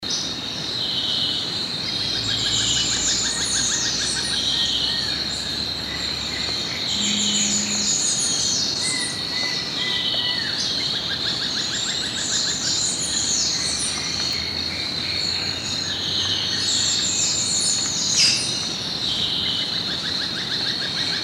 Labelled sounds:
Rufous-tailed Foliage-gleaner (Anabacerthia ruficaudata)
- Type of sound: song
- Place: Napo: 3 km NW Guagua Sumaco, Ecuador
- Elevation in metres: 1260
- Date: 1996-08-27 06:05